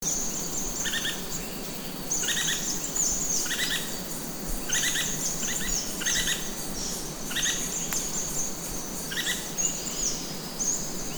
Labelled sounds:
Yellow-fronted Woodpecker (Melanerpes flavifrons)
- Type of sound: song
- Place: Monte Alegre, Telêmaco Borba, Paraná, Brazil
- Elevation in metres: 850
- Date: 2015-03-04 07:00